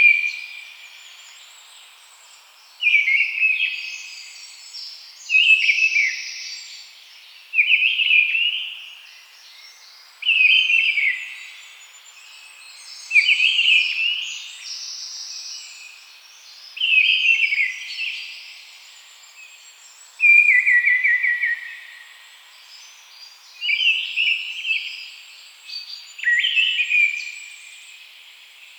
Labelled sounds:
Mistle Thrush (Turdus viscivorus)
- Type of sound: song